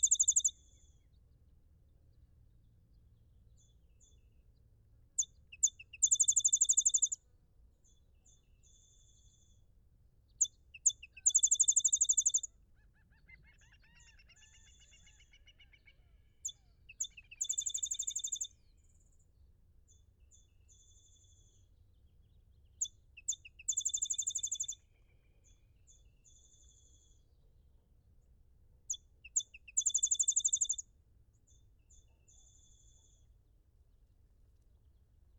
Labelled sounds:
Rufous-winged Sparrow (Peucaea carpalis)
- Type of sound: song